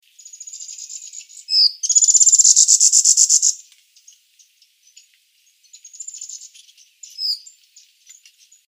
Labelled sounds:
Short-tailed Parrotbill (Neosuthora davidiana)
- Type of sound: call?
- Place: Tam Dao National Park, Vietnam
- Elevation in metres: 1100
- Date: 2010-03-22